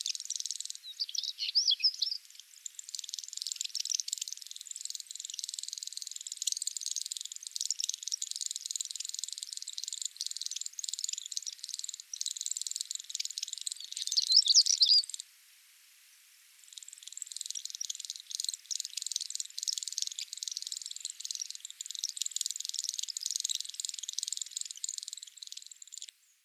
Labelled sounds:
Common Grasshopper Warbler (Locustella naevia)
- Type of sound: song